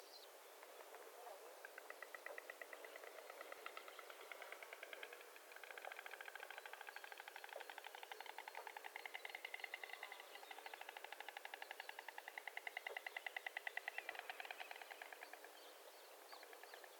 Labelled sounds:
White Stork (Ciconia ciconia)
- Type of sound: Claquements de bec
- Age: adult
- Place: Labenne, Landes forest, Aquitaine, France
- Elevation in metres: 0
- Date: 2023-03-20 12:30
- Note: Sur le nid